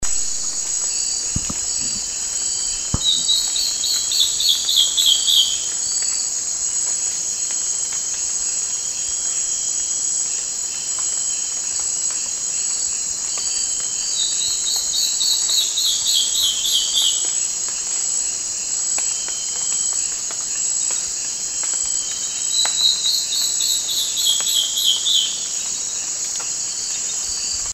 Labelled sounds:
Black-faced Antbird (Myrmoborus myotherinus)
- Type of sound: song
- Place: San Lorenzo, Loreto, Peru
- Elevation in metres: 160
- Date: 2013-06-11 18:00